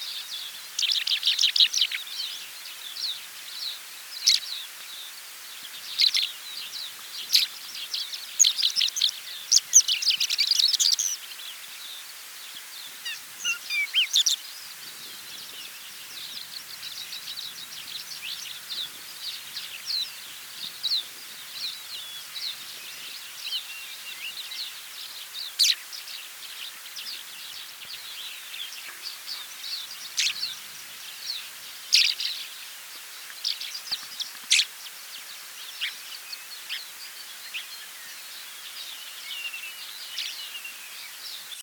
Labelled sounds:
Athi Short-toed Lark (Alaudala athensis)
- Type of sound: song